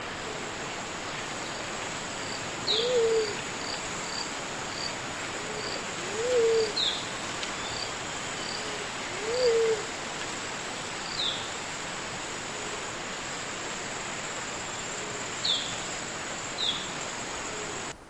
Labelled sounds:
White-bibbed Fruit Dove (Ptilinopus rivoli)
- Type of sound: song
- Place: Kai Besar, Indonesia
- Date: 1998-03-21